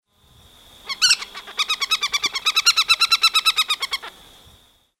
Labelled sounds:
Aplomado Falcon (Falco femoralis)
- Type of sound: song
- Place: Estancia Caparu-Lagunitas, Santa Cruz, Bolivia
- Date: 2005-10-14